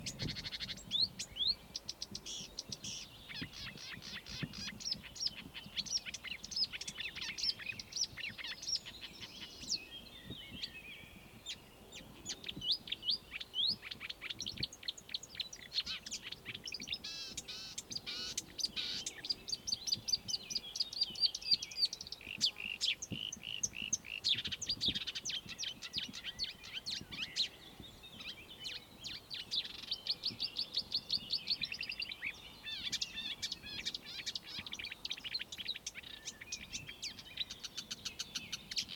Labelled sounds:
Marsh Warbler (Acrocephalus palustris)
- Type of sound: song
- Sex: male
- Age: adult
- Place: Arrondissement d'Amiens (near Daours), Somme, Hauts-de-France, France
- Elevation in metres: 30
- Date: 2022-05-30 14:31